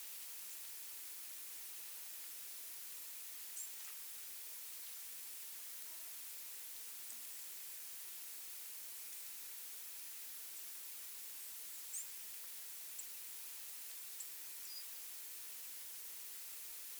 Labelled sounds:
Yellow-scarfed Tanager (Iridosornis reinhardti)
- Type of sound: call